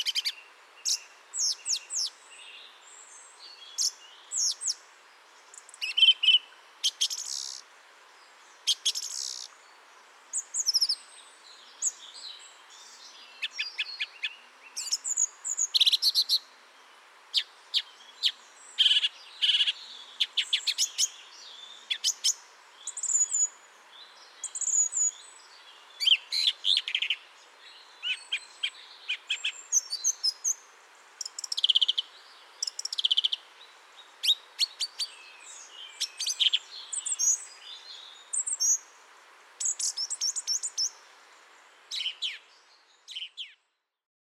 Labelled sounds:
Song Thrush (Turdus philomelos)
- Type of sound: song